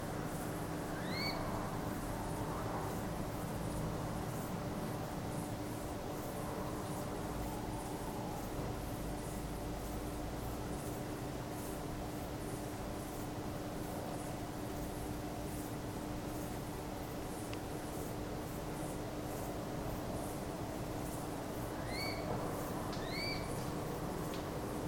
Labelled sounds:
Little Grebe (Tachybaptus ruficollis)
- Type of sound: nocturnal flight call
- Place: Mouroux, Seine-et-Marne, Île-de-France, France
- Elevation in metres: 140
- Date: 2023-08-28 03:00